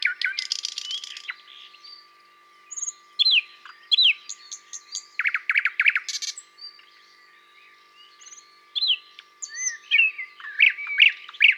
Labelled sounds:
Thrush Nightingale (Luscinia luscinia)